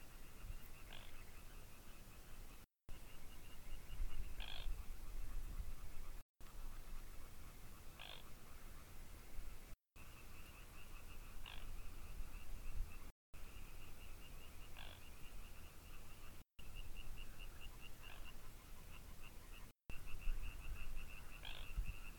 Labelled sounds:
Baillon's Crake (Zapornia pusilla)
- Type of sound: call